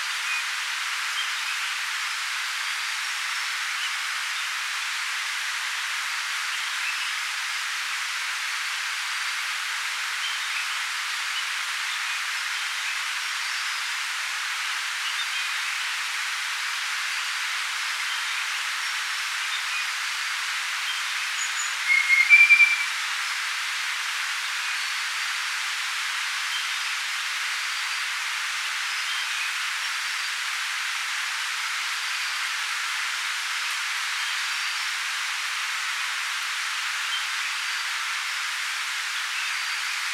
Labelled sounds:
Brown-chested Jungle Flycatcher (Cyornis brunneatus)
- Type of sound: song